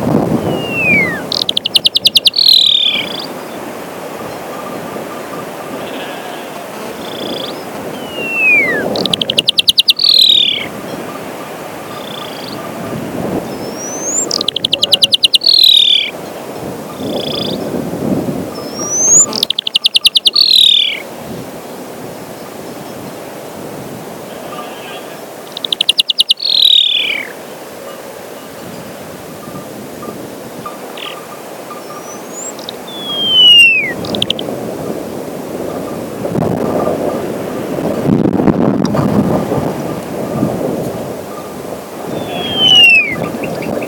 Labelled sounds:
African Rock Pipit (Anthus crenatus)
- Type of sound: song